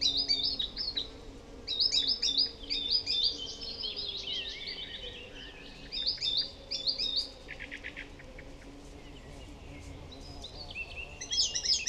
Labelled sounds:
Icterine Warbler (Hippolais icterina)
- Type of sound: song